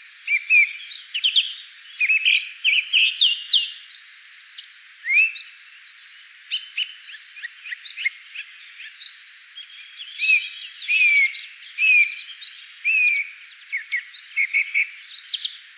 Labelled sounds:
Song Thrush (Turdus philomelos)
- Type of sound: song